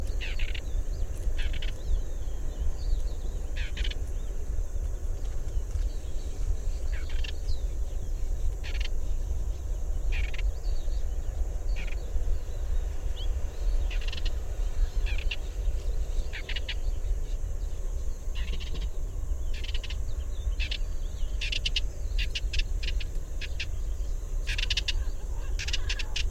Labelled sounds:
House Wren (Troglodytes aedon)
- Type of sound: alarm call
- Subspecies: peninsularis
- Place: Minatitlan, refineria de SAnta Alejandrina, Veracruz, Mexico
- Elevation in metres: 40
- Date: 2015-07-27 08:00